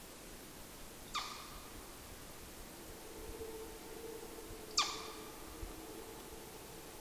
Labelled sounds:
Boreal Owl (Aegolius funereus)
- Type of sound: call
- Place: Gmina Gródek (near Józefowo), białostocki, podlaskie, Poland
- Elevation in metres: 200
- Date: 2015-09-21 20:00